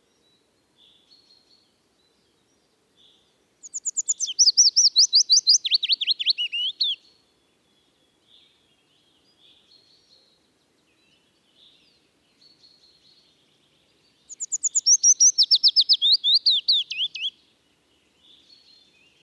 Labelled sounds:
Willow Warbler (Phylloscopus trochilus)
- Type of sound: song